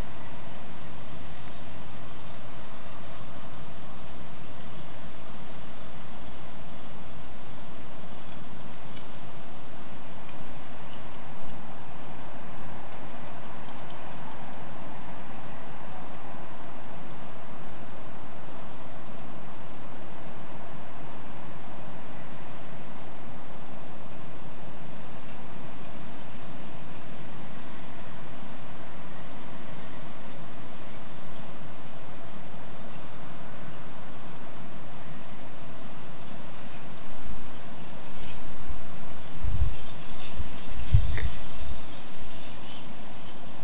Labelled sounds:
Tawny Owl (Strix aluco)